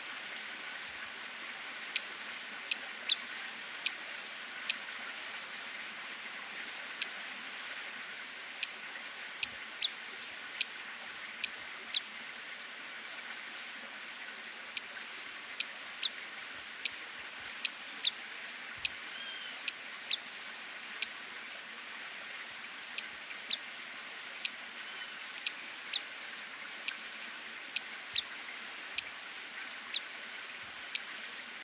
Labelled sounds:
White-vented Violetear (Colibri serrirostris)
- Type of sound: song